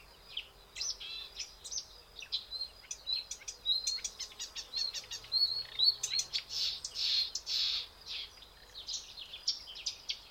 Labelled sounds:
Marsh Warbler (Acrocephalus palustris)
- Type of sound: song